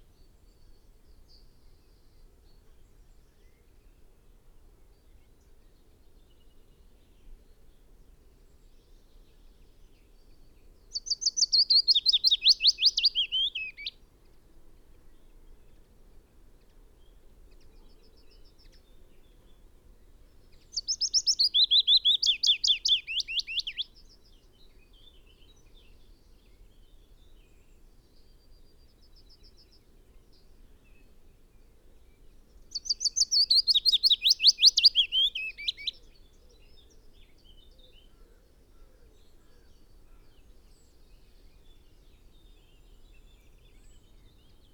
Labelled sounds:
Willow Warbler (Phylloscopus trochilus)